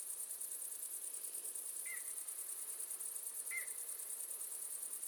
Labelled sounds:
Little Bittern (Ixobrychus minutus)
- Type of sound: call, flight call, nocturnal flight call
- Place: Sainte-Feyre, Creuse, Nouvelle-Aquitaine, France
- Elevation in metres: 440
- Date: 2021-08-12 00:11